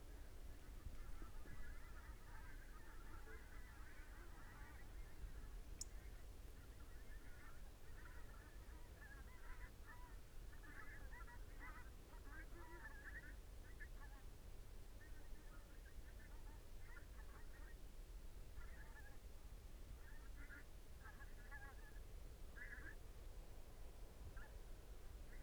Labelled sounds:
Pink-footed Goose (Anser brachyrhynchus)
- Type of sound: call, flight call
- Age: adult
- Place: Ryedale District (near West Lutton), North Yorkshire, England, United Kingdom
- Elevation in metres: 100
- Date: 2022-01-15 08:41
- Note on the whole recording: Pink-footed geese call ... not edited ... background noise